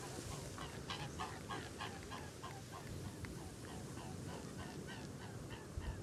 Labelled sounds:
Mute Swan (Cygnus olor)
- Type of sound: flight call
- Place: Arrondissement de Rochefort (near Moëze), Charente-Maritime, Nouvelle-Aquitaine, France
- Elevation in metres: 0
- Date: 2020-10-24